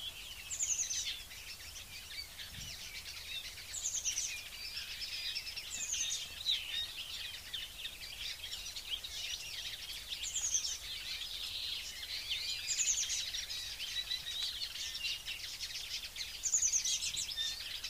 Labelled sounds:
Common Linnet (Linaria cannabina)